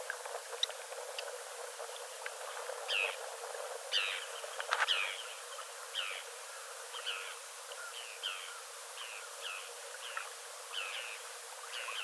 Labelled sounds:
Forster's Tern (Sterna forsteri)
- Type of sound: call